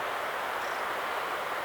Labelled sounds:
Moltoni's Warbler (Curruca subalpina)
- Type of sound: call
- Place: Arrondissement d'Arles (near Arles), Bouches-du-Rhone, Provence-Alpes-Côte d'Azur, France
- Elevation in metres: 0
- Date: 2022-04-14 07:00